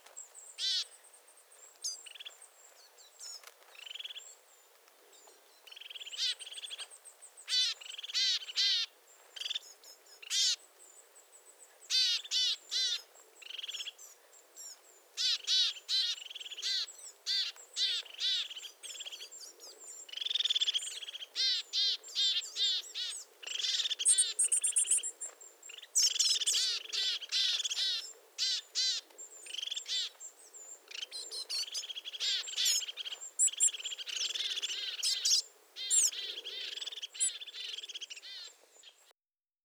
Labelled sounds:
Willow Tit (Poecile montanus)
- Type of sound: call